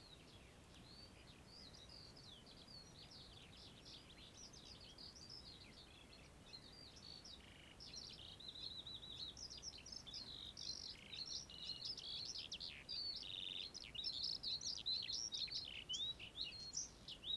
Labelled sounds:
Bluethroat (Luscinia svecica)
- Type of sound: song